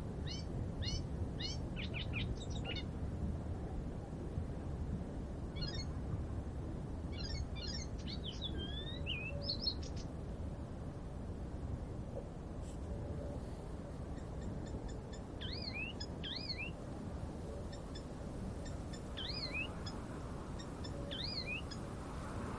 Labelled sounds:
Icterine Warbler (Hippolais icterina)
- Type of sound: bird in hand